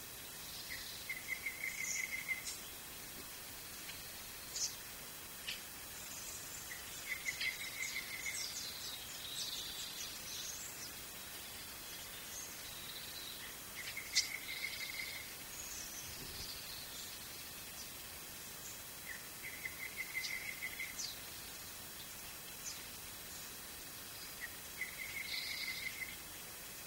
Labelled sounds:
Rufous-fronted Babbler (Cyanoderma rufifrons)
- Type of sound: song
- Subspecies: poliogaster
- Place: Tapan Road, West Sumatra, Sumatra, Indonesia
- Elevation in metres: 1100
- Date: 2015-03-02 09:30